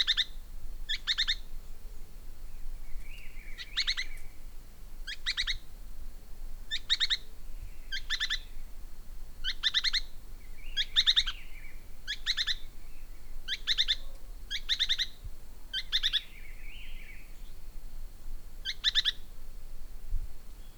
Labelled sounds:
Spix's Spinetail (Synallaxis spixi)
- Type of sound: song